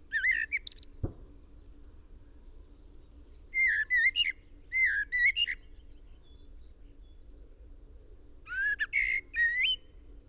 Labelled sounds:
Common Blackbird (Turdus merula)
- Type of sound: song